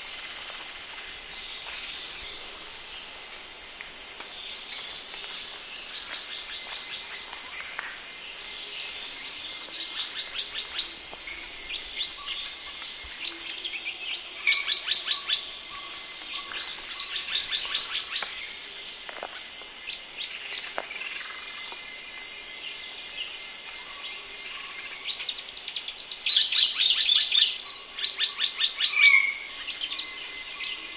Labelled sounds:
Black-naped Monarch (Hypothymis azurea)